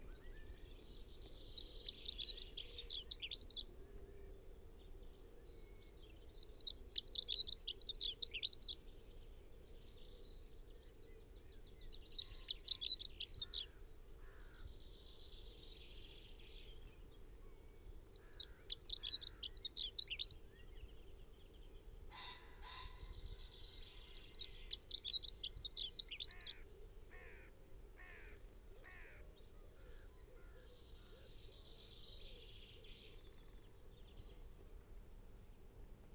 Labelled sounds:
Dunnock (Prunella modularis)
- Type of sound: song
- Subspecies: occidentalis
- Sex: male
- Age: adult
- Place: Ryedale District, (near West Lutton), North Yorkshire, England, United Kingdom
- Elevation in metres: 100
- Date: 2021-04-18 05:58
- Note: Dunnock song ... dpa 4060s in parabolic to MxPre3 ... not edited ... background noise